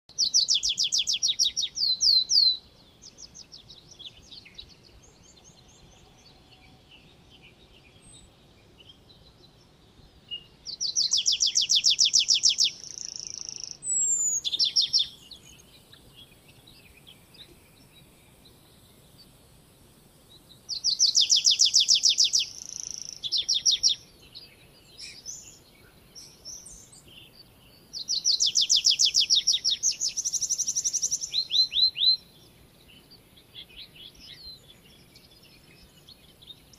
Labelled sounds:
Tree Pipit (Anthus trivialis)
- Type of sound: song
- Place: Oder-Spree (near Storkow (Mark)), Brandenburg, Germany
- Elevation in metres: 40
- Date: 2018-04-23 06:08